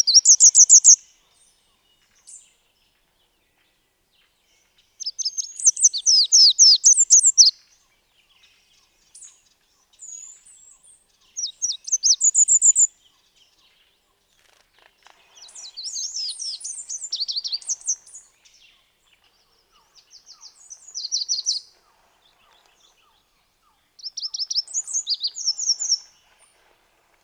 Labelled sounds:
Red Warbler (Cardellina rubra)
- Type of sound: song